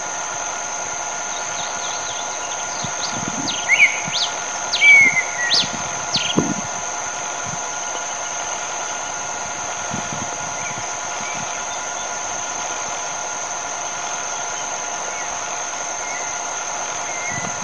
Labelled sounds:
Red-winged Tinamou (Rhynchotus rufescens)
- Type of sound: song
- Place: Fazenda São José, Pinheiro Machado, Rio Grande do Sul, Brazil
- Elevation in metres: 280
- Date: 2007-01-12 10:30